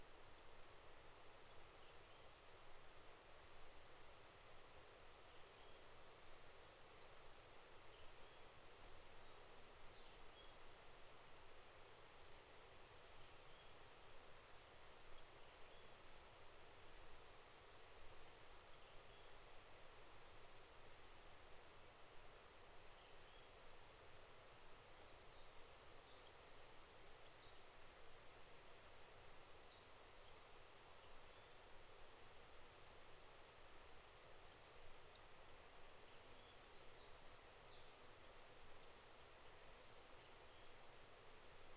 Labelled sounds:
Pectoral Sparrow (Arremon taciturnus)
- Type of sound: song
- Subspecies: taciturnus
- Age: adult
- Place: Boa Nova, State of Bahia, Brazil
- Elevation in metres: 600
- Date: 2020-10-17 8:00